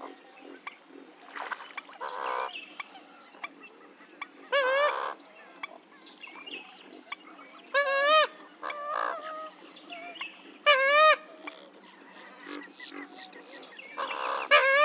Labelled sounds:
Purple Gallinule (Porphyrio martinica)